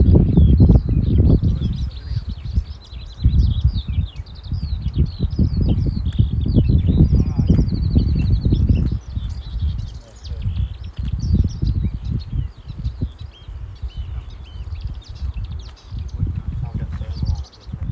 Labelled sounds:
Marsh Warbler (Acrocephalus palustris)
- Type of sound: song